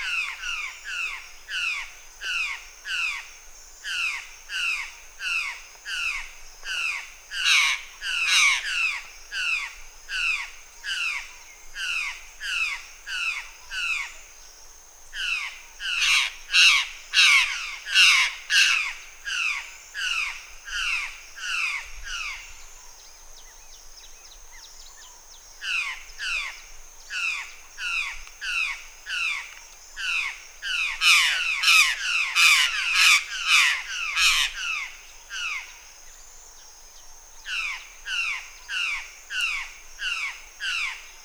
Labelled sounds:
Curl-crested Jay (Cyanocorax cristatellus)
- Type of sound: canto